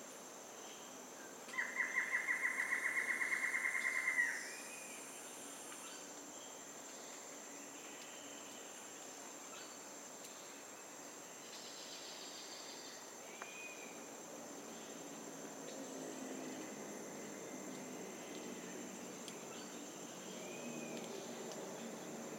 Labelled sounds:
Black-hooded Antshrike (Thamnophilus bridgesi)
- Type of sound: song